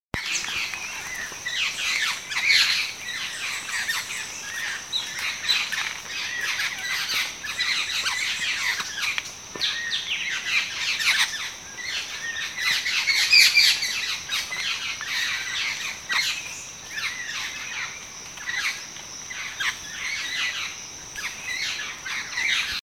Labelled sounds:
Orange-billed Babbler (Argya rufescens)
- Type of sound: flight call, song
- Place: Sinharaja Forest Reserve, Sri Lanka
- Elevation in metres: 650
- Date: 2017-09-19 10:30